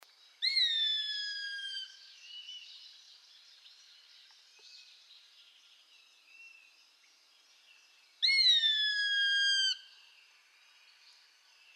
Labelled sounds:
Grey Hawk (Buteo plagiatus)
- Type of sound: call
- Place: Minas Nuevas, Álamos, Sonora, Mexico
- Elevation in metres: 400
- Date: 2018-07-26 05:37
- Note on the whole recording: two birds present; appeared to be an adult that was doing most of the calling, and which took off at the end; interval shortened at 1:03; Arroyo Aguamarina; recording best in the first half